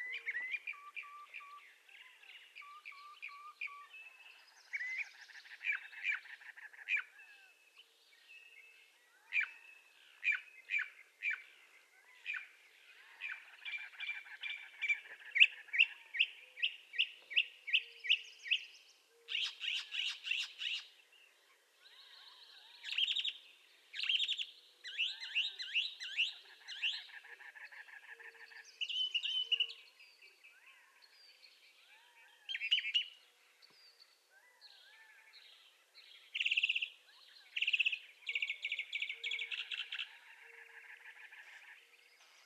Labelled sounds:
Northern Mockingbird (Mimus polyglottos)